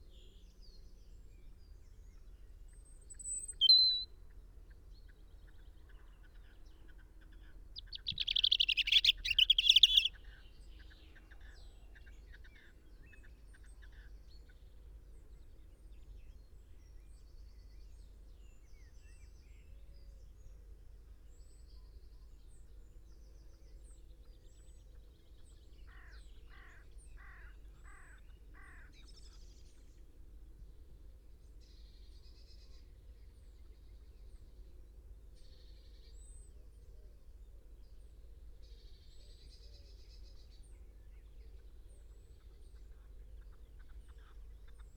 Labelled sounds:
European Robin (Erithacus rubecula)
- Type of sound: song